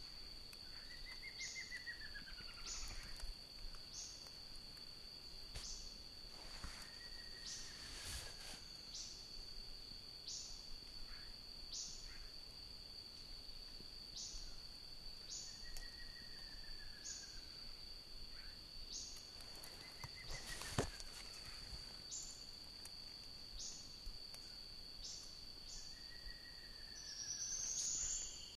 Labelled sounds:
Plain Antvireo (Dysithamnus mentalis)